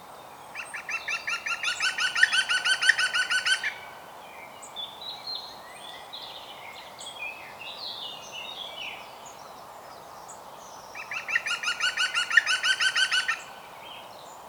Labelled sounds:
European Green Woodpecker (Picus viridis)